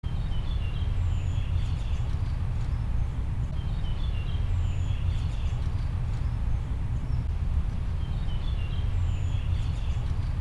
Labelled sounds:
Redwing (Turdus iliacus)
- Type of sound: song
- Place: Noyabrsk, Gorod Noyabr'sk, Yamalo-Nenetskiy, Russian Federation
- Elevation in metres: 100
- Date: 2018-05-28 07:00
- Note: A bird from the taiga, the song is repeated 3 times for clarity, in nature once. Who could it be?